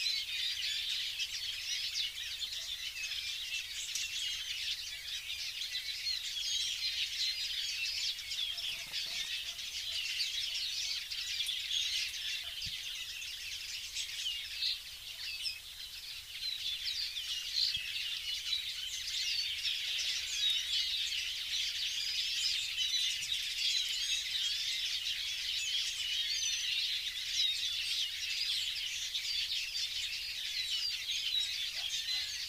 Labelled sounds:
Common Linnet (Linaria cannabina)